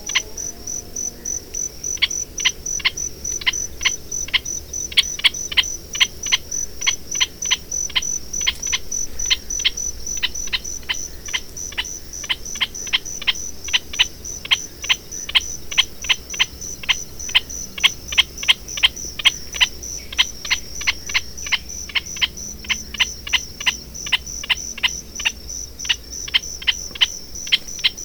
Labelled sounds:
Bahia Spinetail (Synallaxis cinerea)
- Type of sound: song